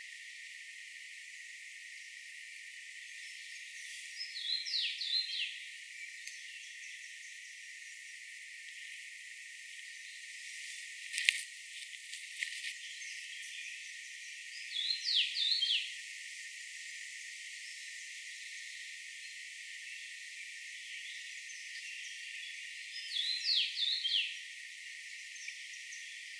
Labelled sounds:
Common Rosefinch (Carpodacus erythrinus)
- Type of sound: song